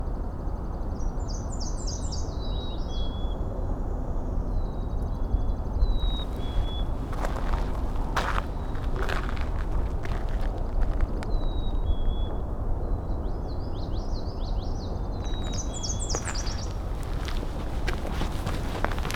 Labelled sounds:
Nashville Warbler (Leiothlypis ruficapilla)
- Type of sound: song
- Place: Halifax, Halifax Regional Municipality, Nova Scotia, Canada
- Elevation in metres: 60
- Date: 2015-05-15 08:30
- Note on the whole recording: Some wind noise, walking, and train in background, but Nashville Warbler audible